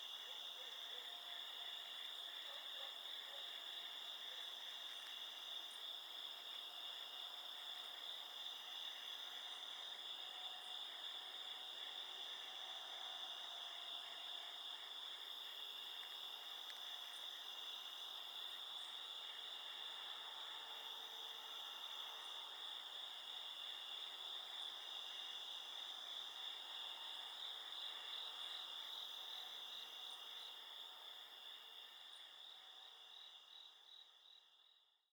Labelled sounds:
European Bee-eater (Merops apiaster)
- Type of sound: nocturnal flight call